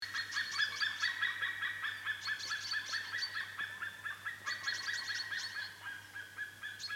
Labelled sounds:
White-tailed Eagle (Haliaeetus albicilla)
- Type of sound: call
- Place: Rõngu Parish, Tartu County, Estonia
- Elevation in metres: 40
- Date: 2013-09-06 06:30
- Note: Two birds sitting on a tree